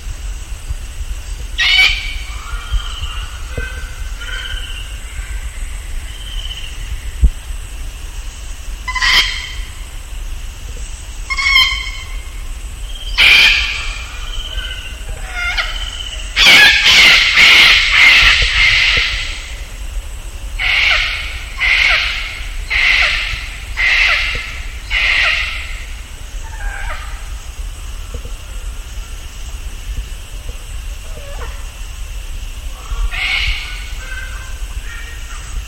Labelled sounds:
Sulphur-crested Cockatoo (Cacatua galerita)
- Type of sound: call